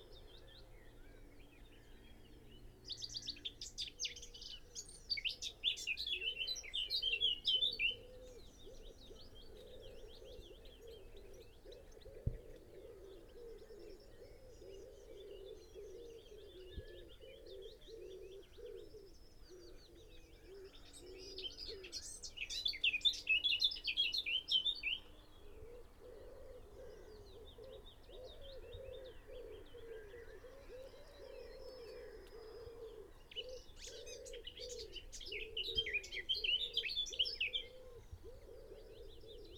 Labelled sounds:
Eurasian Blackcap (Sylvia atricapilla)
- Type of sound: song